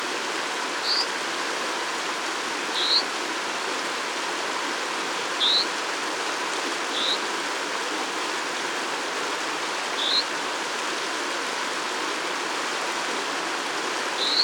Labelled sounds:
Brown Dipper (Cinclus pallasii)
- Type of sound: call
- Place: Qijiawan River, Taiwan
- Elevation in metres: 1900
- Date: 2020-01-20 16:00